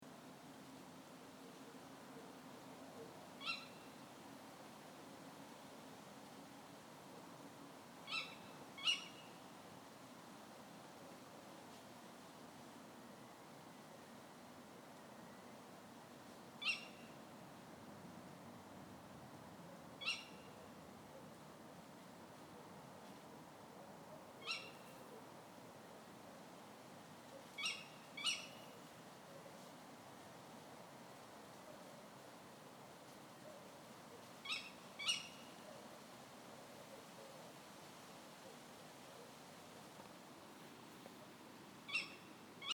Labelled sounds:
Tawny Owl (Strix aluco)
- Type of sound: call
- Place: Ukkel centrum garden, Belgium
- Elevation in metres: 70
- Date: 2019-10-29 20:00